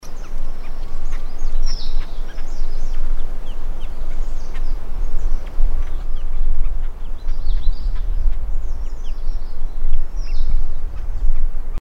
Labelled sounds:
Brown Parrotbill (Cholornis unicolor)
- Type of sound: call
- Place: Eaglenest Wildlife Sanctuary, Arunachal Pradesh, India
- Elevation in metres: 2800
- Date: 2011-04-22 10:15
- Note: very quiet chattering whilst feeding. 3-4 birds present